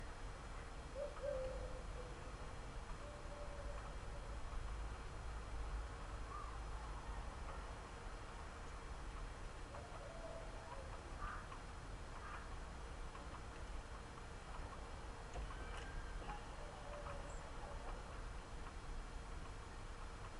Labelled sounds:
Eurasian Collared Dove (Streptopelia decaocto)
- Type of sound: call
- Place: Gmina Kęty (near Kęty), Powiat oświęcimski, Małopolskie, Poland
- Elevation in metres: 280
- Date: 2022-01-27 9:20